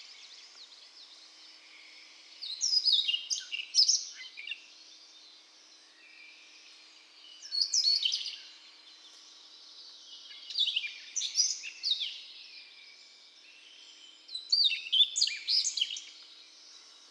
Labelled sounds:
Siberian Rubythroat (Calliope calliope)
- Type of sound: song